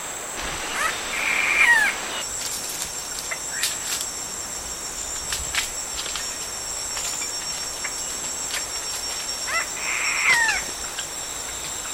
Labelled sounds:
Raffles's Malkoha (Rhinortha chlorophaea)
- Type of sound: call
- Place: Tabin Wildlife Preserve, Lahad Datu, Sabah, Malaysia
- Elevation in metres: 280
- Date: 2013-08-24 13:00
- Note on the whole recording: Two birds moving through vine tangles and understory